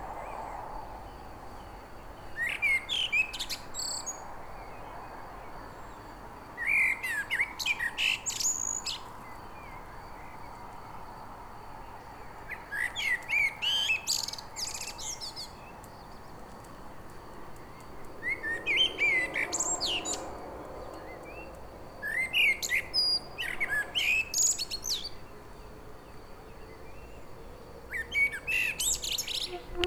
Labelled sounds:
Common Blackbird (Turdus merula)
- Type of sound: song